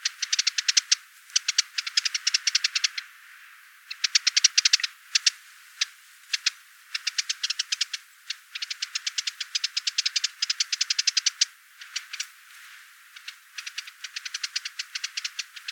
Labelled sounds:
Sardinian Warbler (Curruca melanocephala)
- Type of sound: alarm call